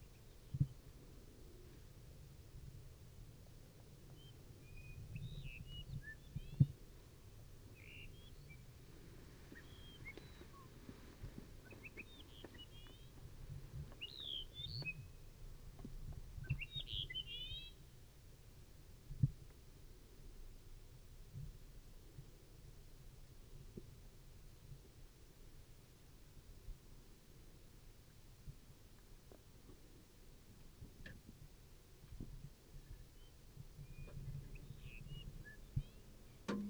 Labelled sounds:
Dupont's Lark (Chersophilus duponti)
- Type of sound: song